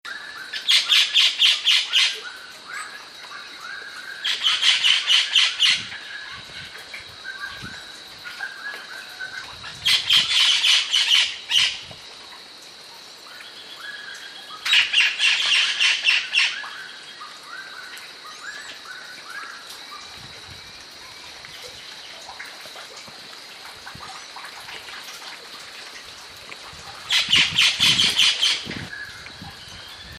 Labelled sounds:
Scaly-headed Parrot (Pionus maximiliani)
- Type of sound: song
- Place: Viçosa, Minas Gerais, Brazil
- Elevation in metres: 800
- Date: 2013-05-18 06:30